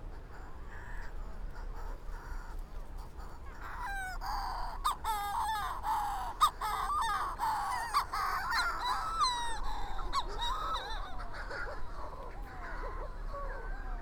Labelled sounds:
Manx Shearwater (Puffinus puffinus)
- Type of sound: call